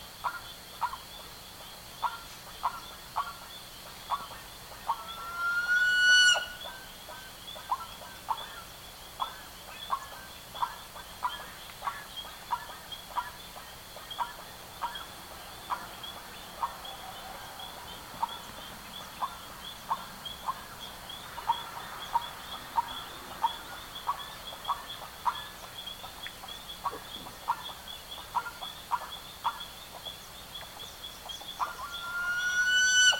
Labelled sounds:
Cauca Guan (Penelope perspicax)
- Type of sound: song